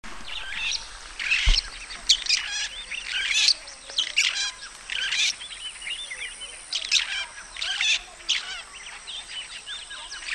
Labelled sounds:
Grey-backed Fiscal (Lanius excubitoroides)
- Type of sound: song
- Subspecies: boehmi
- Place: potato farmlands NW of Lk Mburo NP, Uganda
- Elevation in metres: 1320
- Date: 2015-09-12 17:03